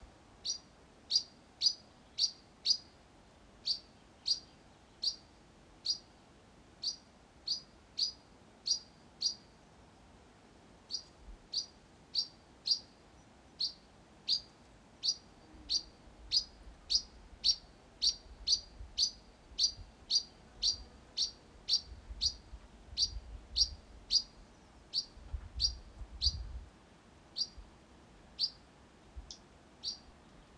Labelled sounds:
European Pied Flycatcher (Ficedula hypoleuca)
- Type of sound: alarm call
- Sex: male
- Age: adult
- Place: Uppsala, Uppsala län, Sweden
- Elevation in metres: 20
- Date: 2022-05-22 17:30